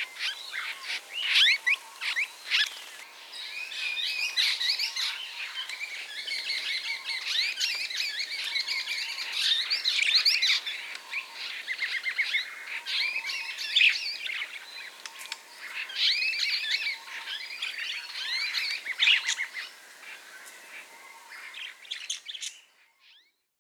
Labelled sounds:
Hooded Robin (Melanodryas cucullata)
- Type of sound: call